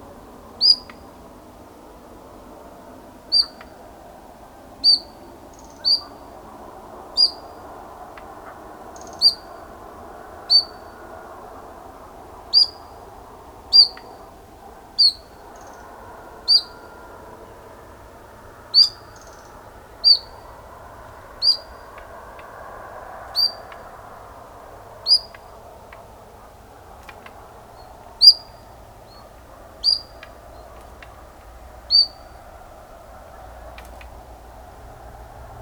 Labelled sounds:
Common Chiffchaff (Phylloscopus collybita)
- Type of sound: call